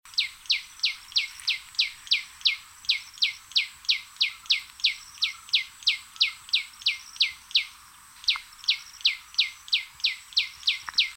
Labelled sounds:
Common Tailorbird (Orthotomus sutorius)
- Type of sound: call
- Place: Salim Bird Sanctuary, North Goa, Goa, India
- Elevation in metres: 0
- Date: 2017-12-11 09:00
- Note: Maybe a Tailorbird? heard from inside the trees along the Sanctuary trail